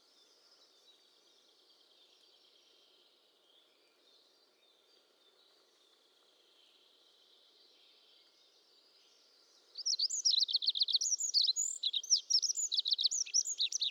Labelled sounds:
Olive-backed Pipit (Anthus hodgsoni)
- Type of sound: song